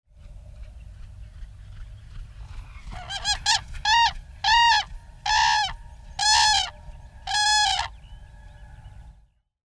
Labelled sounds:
Common Crane (Grus grus)
- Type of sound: call, flight call
- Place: Ostrołęka County, Masovian Voivodeship, Poland
- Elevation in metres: 90
- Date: 2020-04-19 19:30